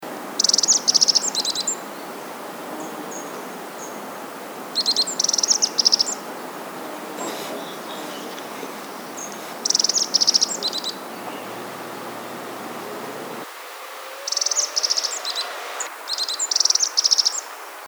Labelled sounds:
Rufous-breasted Accentor (Prunella strophiata)
- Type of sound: song
- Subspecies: strophiata
- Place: below Mengbishan, Sichuan, China
- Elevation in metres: 4100
- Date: 2013-06-01 11:00